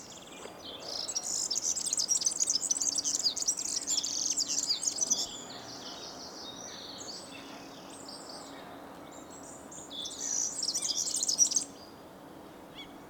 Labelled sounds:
European Serin (Serinus serinus)
- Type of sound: song